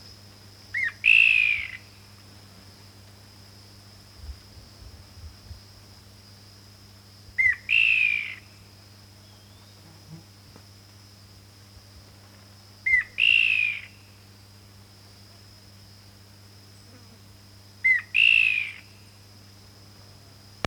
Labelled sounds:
Blackish Antbird (Cercomacroides nigrescens)
- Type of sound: song